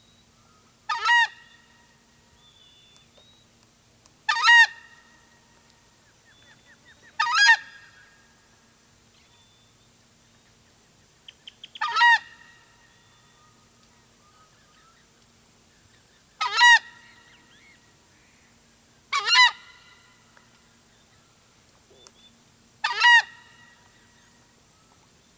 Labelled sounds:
Southern Screamer (Chauna torquata)
- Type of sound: call